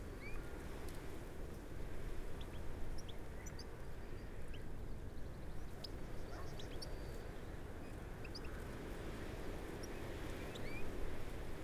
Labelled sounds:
European Goldfinch (Carduelis carduelis)
- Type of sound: song
- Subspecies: carduelis
- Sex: male
- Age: adult
- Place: Ryedale District (near Helperthorpe), North Yorkshire, England, United Kingdom
- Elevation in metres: 80
- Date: 2021-04-21 07:46